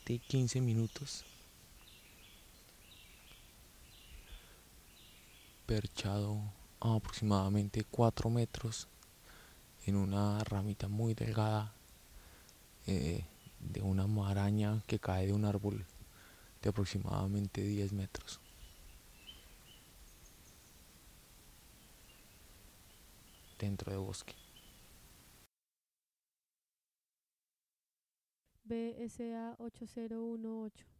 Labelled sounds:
Bronzy Inca (Coeligena coeligena)
- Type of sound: song